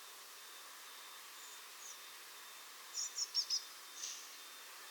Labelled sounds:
Common Blackbird (Turdus merula)
- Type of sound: nocturnal flight call
- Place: Plaça Vila VNG - Catalunya, Spain
- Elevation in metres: 20
- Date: 2021-10-26 04:52
- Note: Both 2 typical blackbird calls. NocMig in the catalan coast